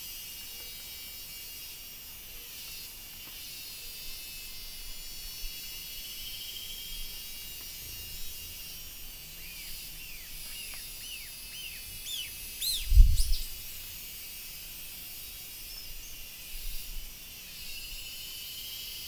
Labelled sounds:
Golden-headed Manakin (Ceratopipra erythrocephala)
- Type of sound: song